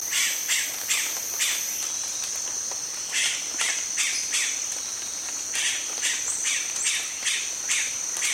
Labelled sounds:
Yellow-rumped Cacique (Cacicus cela)
- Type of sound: call
- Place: Orellana, Ecuador
- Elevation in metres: 280
- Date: 2014-12-05 06:30